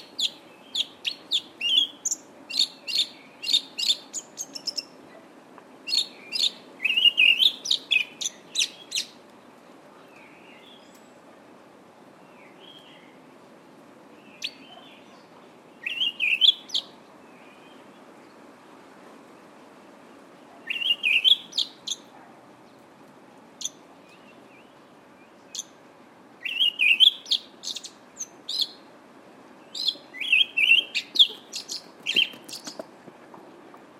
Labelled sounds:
Olive Thrush (Turdus olivaceus)
- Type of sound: song